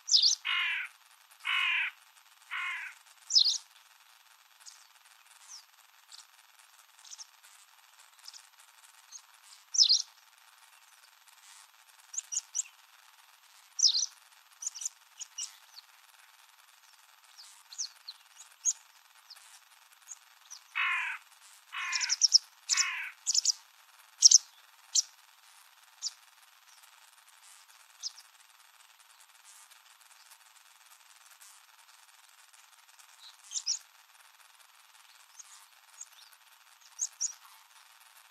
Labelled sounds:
White Wagtail (Motacilla alba)